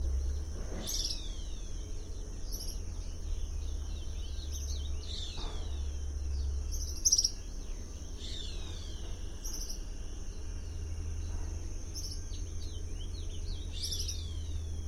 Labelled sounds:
Common Tody-Flycatcher (Todirostrum cinereum)
- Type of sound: song
- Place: Minatitlan, refineria de SAnta Alejandrina, Veracruz, Mexico
- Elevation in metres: 40
- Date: 2015-07-14 09:30